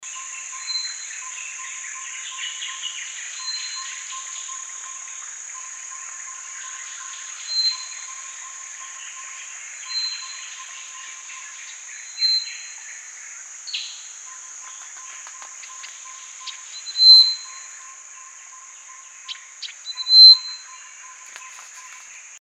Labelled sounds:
Jameson's Wattle-eye (Platysteira jamesoni)
- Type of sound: song
- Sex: male
- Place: Rondo Retreat garden and nearby trail system, Kakamega Forest, Kakamega County, Kenya
- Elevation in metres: 1600
- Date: 2018-11-24 11:40